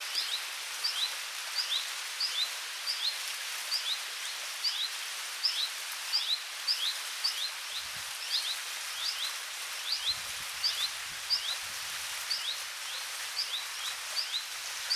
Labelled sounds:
Common Chiffchaff (Phylloscopus collybita)
- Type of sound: call, duet
- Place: Unstrut-Hainich-Kreis (near Bad Langensalza), Thüringen, Germany
- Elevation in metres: 180
- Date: 2015-05-19 12:30
- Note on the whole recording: An obvious couple of Chiffchaffs calling in duet: the two-syllabled "Pia"-caller resp. "Weow"-caller carrying and collecting insects for the whole time, the "normal" caller didn`t. Recording filtered with Audacity High Pass Filter at 2.000 Hz cutoff frequency with roloff 12 dB per octave due to strong wind and the flowing water of the Unstrut river